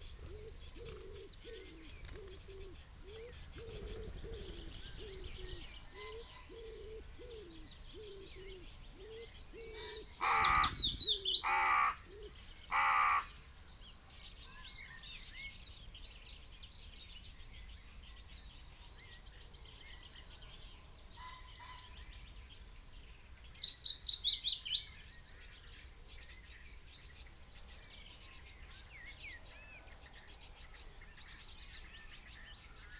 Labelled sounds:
Willow Warbler (Phylloscopus trochilus)
- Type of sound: song